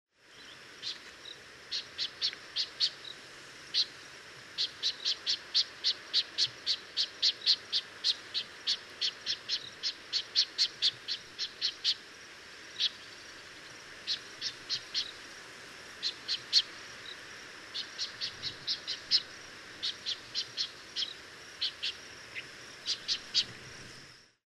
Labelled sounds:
Greater Double-collared Sunbird (Cinnyris afer)